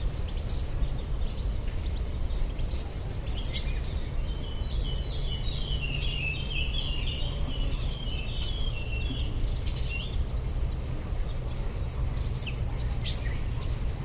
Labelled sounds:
Common Chaffinch (Fringilla coelebs)